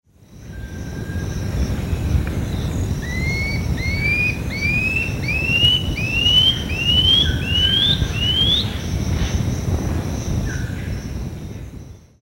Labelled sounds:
Common Scale-backed Antbird (Willisornis poecilinotus)
- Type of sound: song
- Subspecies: poecilinotus
- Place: ZF3 road, 80km north of Manaus, Brazil
- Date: 2006-06-09 06:00